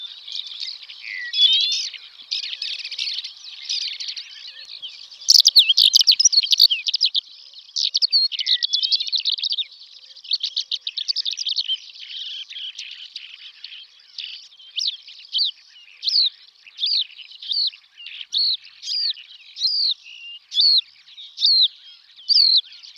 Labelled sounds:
Dupont's Lark (Chersophilus duponti)
- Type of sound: song
- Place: Campo de Belchite (near Codo), Zaragoza, Aragon, Spain
- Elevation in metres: 260
- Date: 2022-05-18 06:00